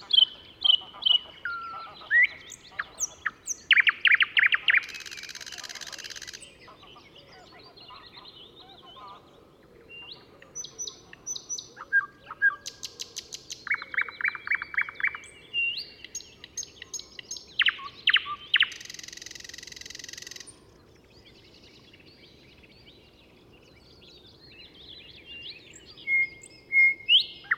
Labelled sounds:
Thrush Nightingale (Luscinia luscinia)
- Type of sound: song